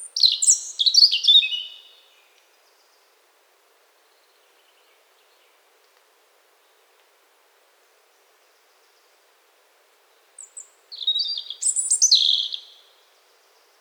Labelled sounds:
European Robin (Erithacus rubecula)
- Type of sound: song